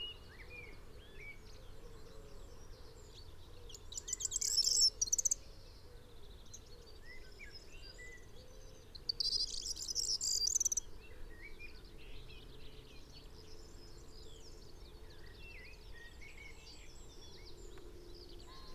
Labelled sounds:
Corn Bunting (Emberiza calandra)
- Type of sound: song